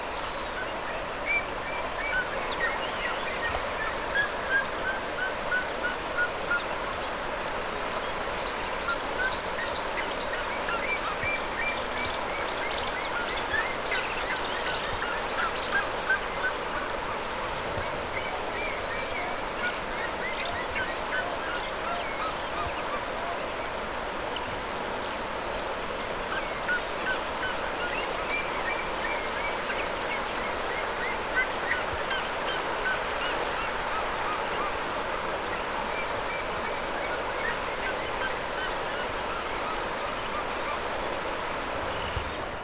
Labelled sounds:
Red-legged Seriema (Cariama cristata)
- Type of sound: song
- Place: Petrolina area, Pernambuco, Brazil
- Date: 2004-01-27 11:00
- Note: ID certainty 90%. (Archiv. tape 303 side A track 3 seq. A)